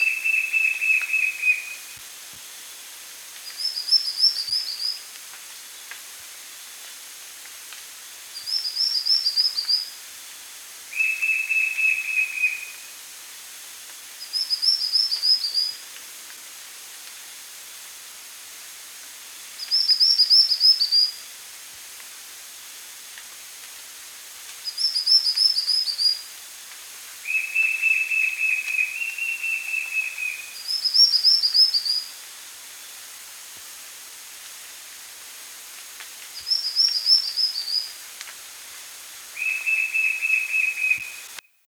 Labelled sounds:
White-shouldered Fire-eye (Pyriglena leucoptera)
- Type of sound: song